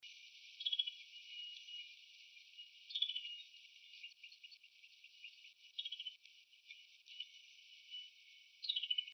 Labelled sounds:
Summer Tanager (Piranga rubra)
- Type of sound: call
- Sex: female
- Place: Forth Hood, Texas, United States
- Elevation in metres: 260
- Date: 2010-05-14 11:00